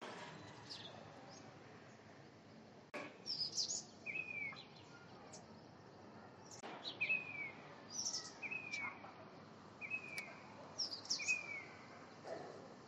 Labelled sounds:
Grey-bellied Cuckoo (Cacomantis passerinus)
- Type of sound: call
- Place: Vengalrao Nagar, Hyderabad, Telangana, India
- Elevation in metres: 550
- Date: 2020-04-29 18:30